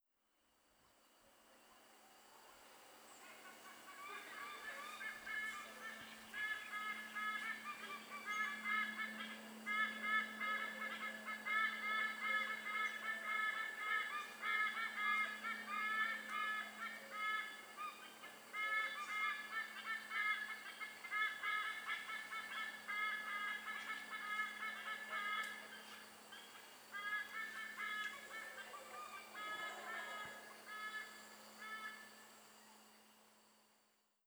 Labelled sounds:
White-bellied Sea Eagle (Haliaeetus leucogaster)
- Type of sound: call, flight call
- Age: adult
- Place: Penang Island, Penang NP, Malaysia
- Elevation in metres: 320
- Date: 2022-12-28 17:00
- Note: Calls from birds circling over headland, recorded from lighthouse. 8-10 birds continually on wing in general area, but none especially close. High pass filter at 1000Hz/12db applied due to distant hum of motorboat